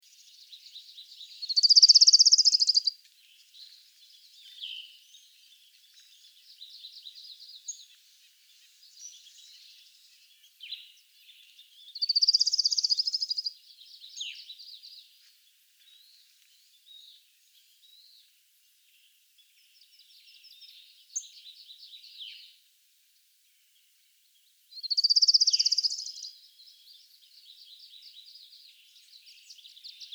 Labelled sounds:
Orange-crowned Warbler (Leiothlypis celata)
- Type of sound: song
- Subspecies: orestera
- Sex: male
- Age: adult
- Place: Agua Chiquita area, Sacramento Mountains, Otero County, New Mexico, United States
- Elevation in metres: 2900
- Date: 2020-06-19 06:53
- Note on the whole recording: singing intermittently while foraging in short aspen trees